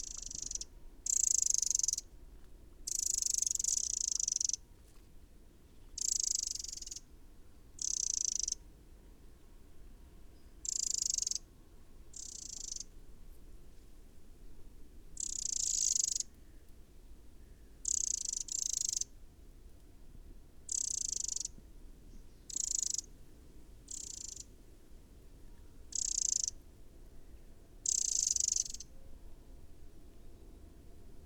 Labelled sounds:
Eurasian Wren (Troglodytes troglodytes)
- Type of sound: call
- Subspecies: troglodytes
- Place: Ryedale District (near Helperthorpe), North Yorkshire, England, United Kingdom
- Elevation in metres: 90
- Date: 2020-08-03 07:20